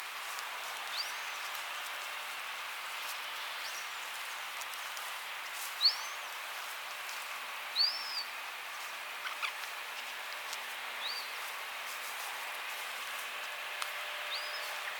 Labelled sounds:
Western Marsh Harrier (Circus aeruginosus)
- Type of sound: flight call
- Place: Tarragonès (near Vilaseca), Tarragona, Cataluña, Spain
- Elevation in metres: 20
- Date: 2020-09-22 08:00
- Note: too far to see it clearly; only sound